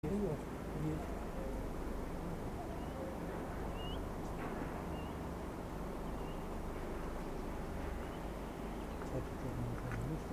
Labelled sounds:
Common Ringed Plover (Charadrius hiaticula)
- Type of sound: flight call
- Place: Purovsky District, Yamalo-Nenets Autonomous Okrug, Russian Federation
- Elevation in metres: 60
- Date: 2018-06-05 18:30